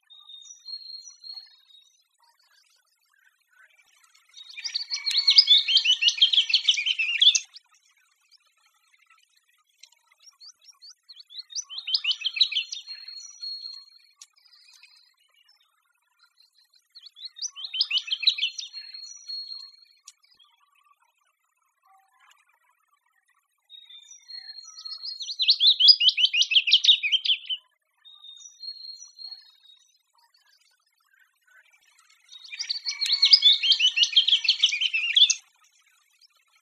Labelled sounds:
Willow Warbler (Phylloscopus trochilus)
- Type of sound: song